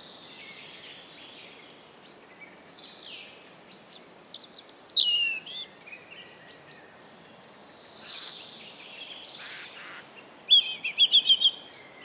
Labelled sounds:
European Robin (Erithacus rubecula)
- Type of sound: song